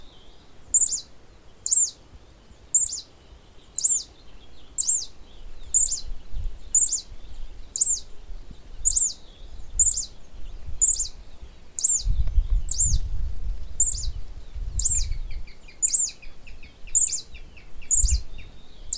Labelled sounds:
Broad-tipped Hermit (Anopetia gounellei)
- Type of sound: song
- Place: Morro do Chapéu, Bahia, Brazil
- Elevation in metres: 1100
- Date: 2023-02-07 17:30